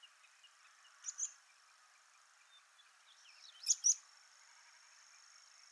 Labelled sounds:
Meadow Pipit (Anthus pratensis)
- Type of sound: call
- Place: Lawki Swamp, Biebrza NP, Gm. Trzcianne, moniecki, podlaskie, Poland
- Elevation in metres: 100
- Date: 2020-06-21 4:50